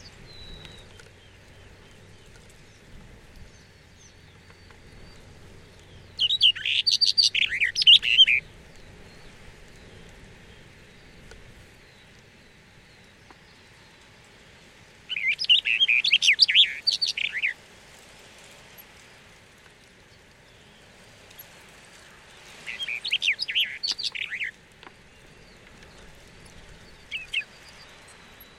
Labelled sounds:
Barred Warbler (Curruca nisoria)